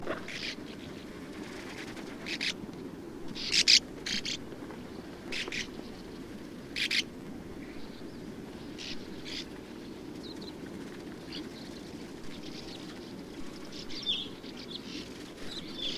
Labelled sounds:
Pale Martin (Riparia diluta)
- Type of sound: call, flight call
- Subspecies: diluta
- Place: Байсеит, Enbekshikazakh District, Almaty Province, Kazakhstan
- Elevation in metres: 700
- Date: 2005-06-09 18:00